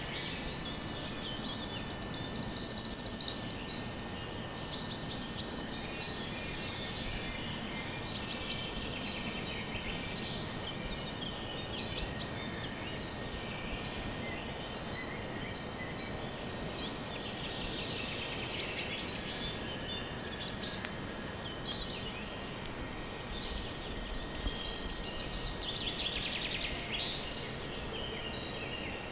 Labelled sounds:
Wood Warbler (Phylloscopus sibilatrix)
- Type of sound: song